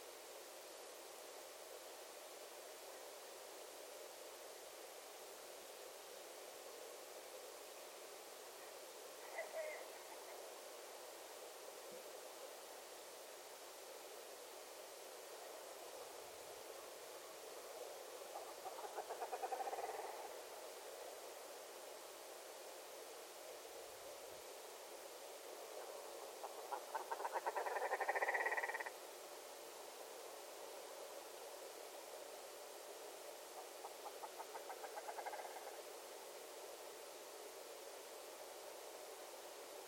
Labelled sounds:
Willow Ptarmigan (Lagopus lagopus)